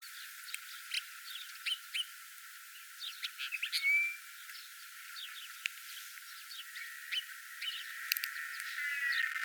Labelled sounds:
Desert Finch (Rhodospiza obsoleta)
- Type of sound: call, song
- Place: Aral District, Kyzylorda Province, Kazakhstan
- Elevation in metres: 50
- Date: 2014-04-29 11:30